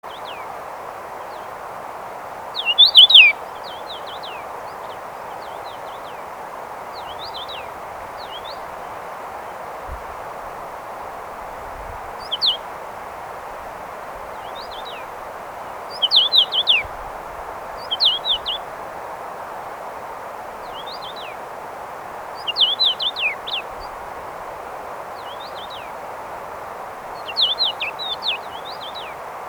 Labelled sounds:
Common Rosefinch (Carpodacus erythrinus)
- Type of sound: song
- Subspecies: grebnitskii
- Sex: male
- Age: adult
- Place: Momskiy Natsional'nyy Ulus, Sakha Republic, Russian Federation
- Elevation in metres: 1200
- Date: 2021-06-27 08:00